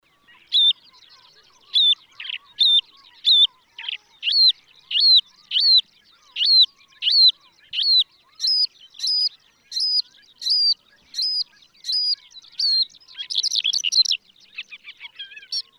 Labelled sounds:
Asian Short-toed Lark (Alaudala cheleensis)
- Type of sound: call
- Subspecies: cheleensis
- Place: Terkhiin Tsagaan Nuur, Mongolia
- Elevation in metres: 2100
- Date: 2013-06-09 06:22